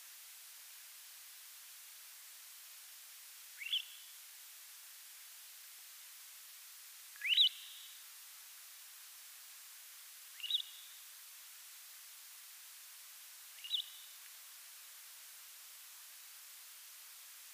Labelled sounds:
LeConte's Thrasher (Toxostoma lecontei)
- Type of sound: call